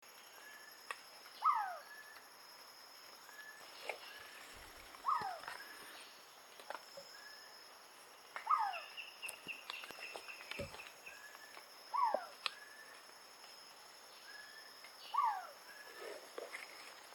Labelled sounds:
Bornean Banded Pitta (Hydrornis schwaneri)
- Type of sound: song
- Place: SAFE project, Sabah, Borneo, Malaysia
- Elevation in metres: 180
- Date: 2014-05-07 09:00